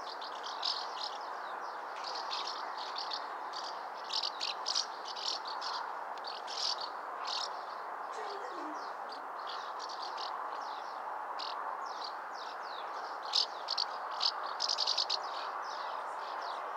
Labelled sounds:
Common House Martin (Delichon urbicum)
- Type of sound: flight call